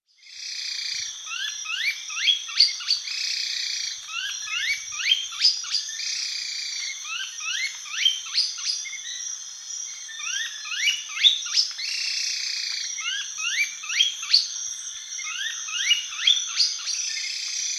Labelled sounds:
Grey-throated Leaftosser (Sclerurus albigularis)
- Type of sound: song
- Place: Nirgua area, San Felipe, Venezuela
- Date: 2007-08-15 17:00
- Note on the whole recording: ID certainty 100%. (Archiv. tape 511 side A track 121 seq. A)